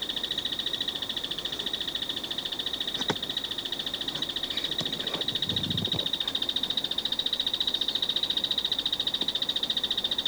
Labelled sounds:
Trilling Tapaculo (Scytalopus parvirostris)
- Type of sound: song